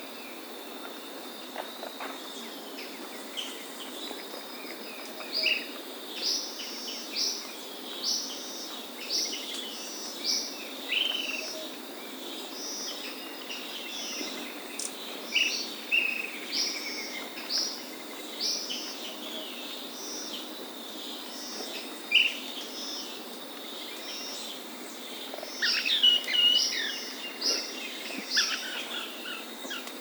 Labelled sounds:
Short-crested Flycatcher (Myiarchus ferox)
- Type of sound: song